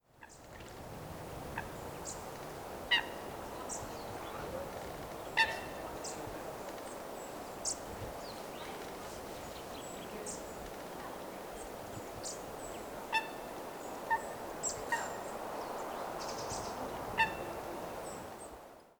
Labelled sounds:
Eurasian Coot (Fulica atra)
- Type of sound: call
- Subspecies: atra
- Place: Port-la-Nouvelle, Aude, Languedoc-Roussillon, France
- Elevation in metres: 0
- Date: 2015-11-08 13:00